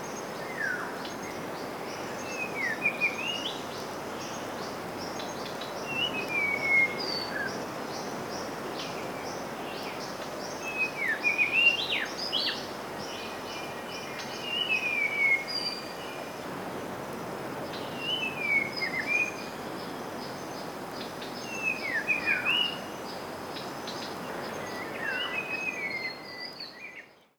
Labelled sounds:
White-vented Shama (Copsychus niger)